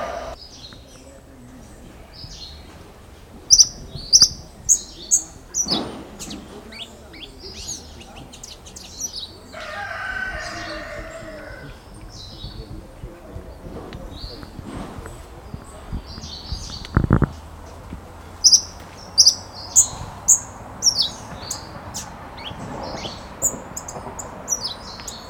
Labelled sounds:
Scaly-breasted Hummingbird (Phaeochroa cuvierii)
- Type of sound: song
- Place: La Tirimbina Biological Station, La Virgen de Sarapiqui, Heredia, Costa Rica
- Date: 2010-06-15 9:20